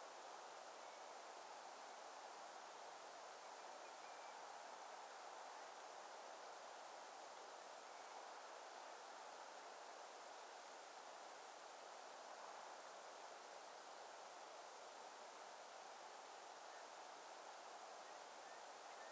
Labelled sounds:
Eurasian Whimbrel (Numenius phaeopus)
- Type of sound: nocturnal flight call
- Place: Sukaity, Karmana tumani, Navoiy viloyati, Uzbekistan
- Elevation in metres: 320
- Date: 2021-05-06 03:46